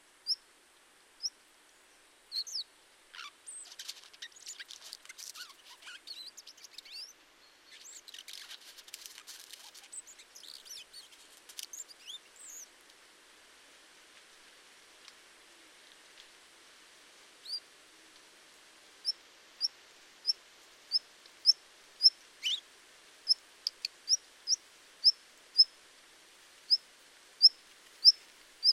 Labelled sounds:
Black Redstart (Phoenicurus ochruros)